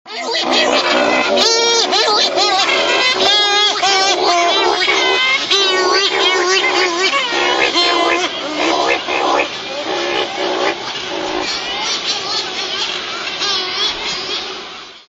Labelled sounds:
Cory's Shearwater (Calonectris borealis)
- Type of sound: call
- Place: Selvagem Grande, Ilhas Selvagens, Portugal
- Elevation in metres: 100
- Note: Birds flying around a nesting colony